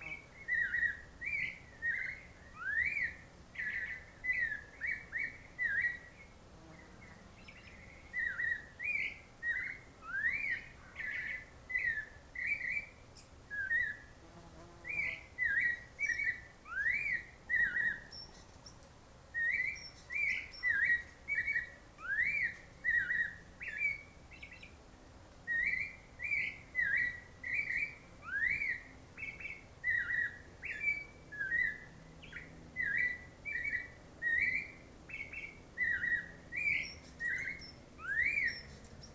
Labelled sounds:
White-throated Thrush (Turdus assimilis)
- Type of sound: song